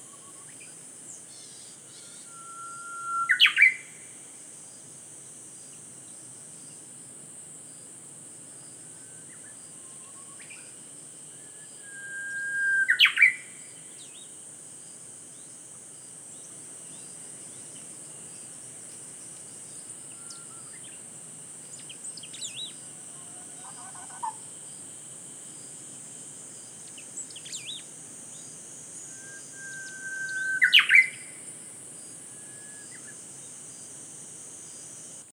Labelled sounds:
Japanese Bush Warbler (Horornis diphone)